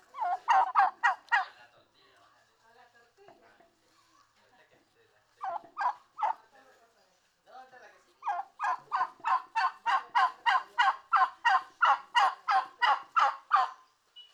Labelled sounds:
Wild Turkey (Meleagris gallopavo)
- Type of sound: call
- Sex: female
- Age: adult
- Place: El Arrozal, Hidalgotitlán Municipality, Veracruz, Mexico
- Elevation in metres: 10
- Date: 2021-01-21 13:30
- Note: wildtronics mono amplified TAscam Dr05 Domestic form